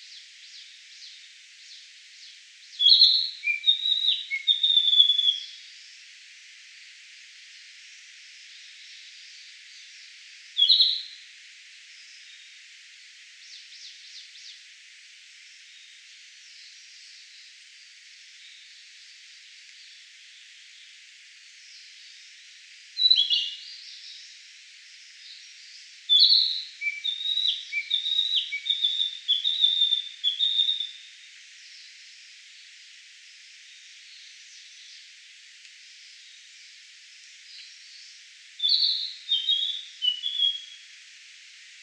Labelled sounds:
Narcissus Flycatcher (Ficedula narcissina)
- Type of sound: song